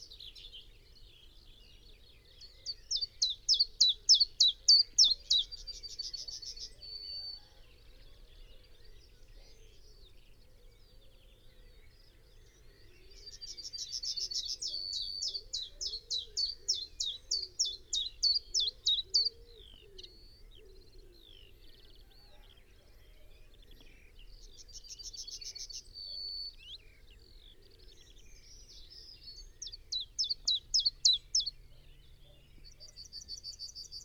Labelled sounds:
Common Chiffchaff (Phylloscopus collybita)
- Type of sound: song
- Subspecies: collybita
- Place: Ryedale District (near Helperthorpe), North Yorkshire, England, United Kingdom
- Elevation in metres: 80
- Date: 2022-06-02 08:32